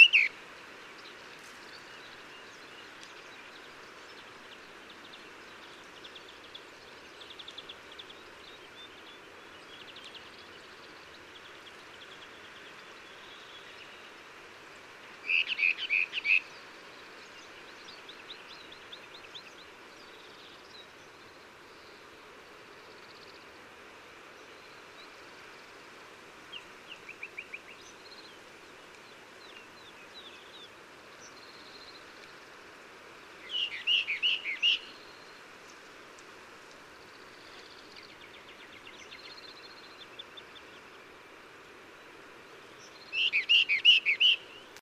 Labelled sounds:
Western Orphean Warbler (Curruca hortensis)
- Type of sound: song